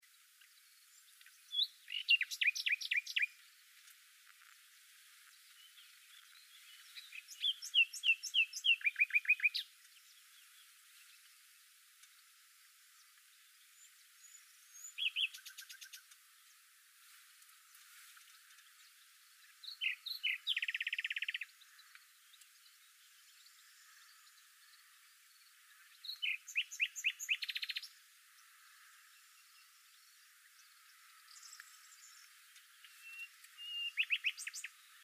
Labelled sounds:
Common Nightingale (Luscinia megarhynchos)
- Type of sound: song
- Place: Candeleda, Spain
- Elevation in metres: 352
- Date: 2012-05-01 10:00